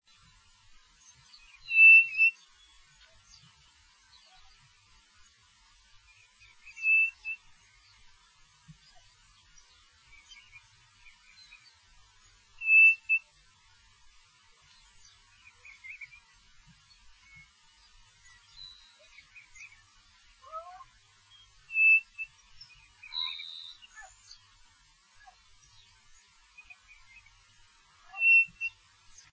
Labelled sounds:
White-bellied Nothura (Nothura boraquira)
- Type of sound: call
- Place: Fazenda Baixo da Lasca, Francisco Sá, Minas Gerais, Brazil
- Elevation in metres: 650
- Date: 2002-01-05 17:30
- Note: One bird calling along dirt road